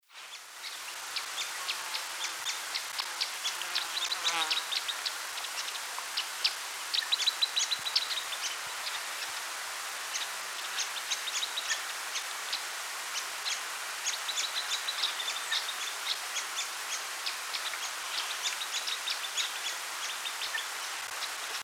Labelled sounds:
White-throated Tyrannulet (Mecocerculus leucophrys)
- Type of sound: call, song, calls & 'song'
- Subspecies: notatus
- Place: Colombia El Bosque, Reserva Zona Alta Rio Quindio, Quindio, Colombia
- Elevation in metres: 3100
- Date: 1998-11-21 07:40